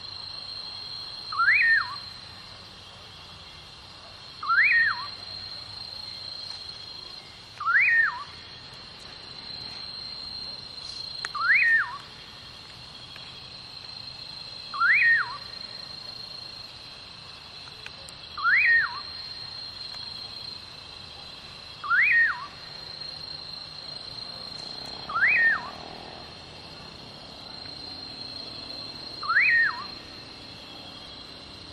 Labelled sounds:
Pauraque (Nyctidromus albicollis)
- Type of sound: canto variado